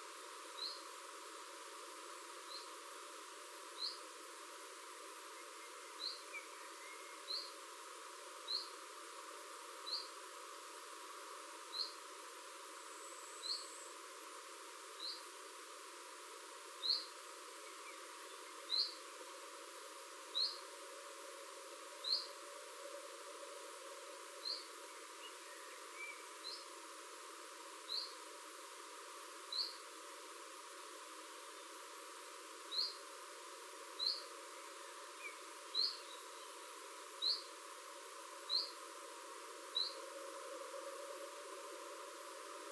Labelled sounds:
Common Chiffchaff (Phylloscopus collybita)
- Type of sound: call